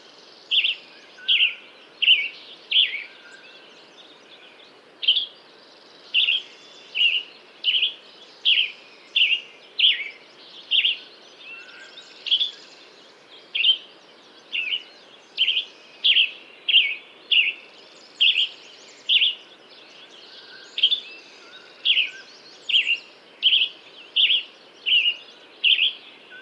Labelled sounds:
Western Tanager (Piranga ludoviciana)
- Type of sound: song